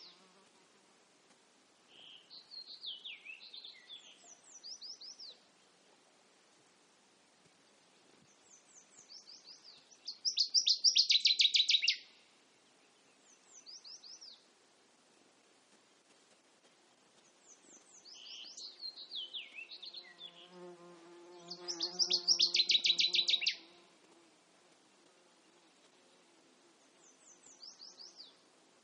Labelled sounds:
Northern Waterthrush (Parkesia noveboracensis)
- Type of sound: song